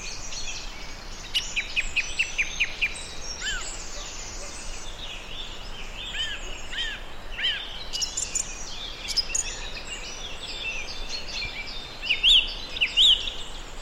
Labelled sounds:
Song Thrush (Turdus philomelos)
- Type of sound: song